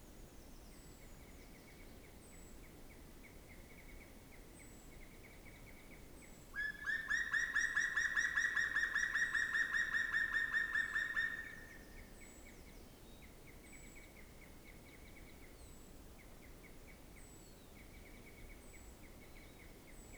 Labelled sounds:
Black Woodpecker (Dryocopus martius)